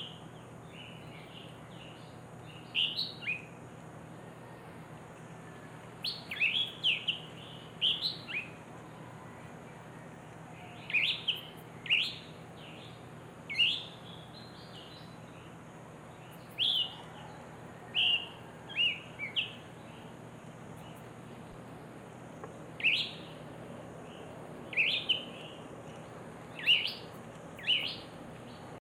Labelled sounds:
Micronesian Myzomela (Myzomela rubratra)
- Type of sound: dawn song